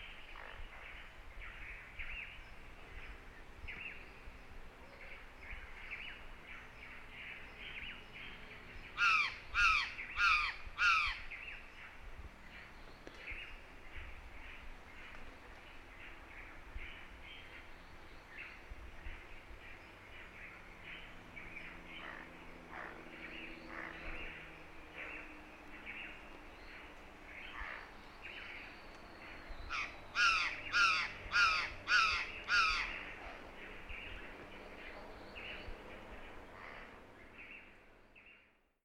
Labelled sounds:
Curl-crested Jay (Cyanocorax cristatellus)
- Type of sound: song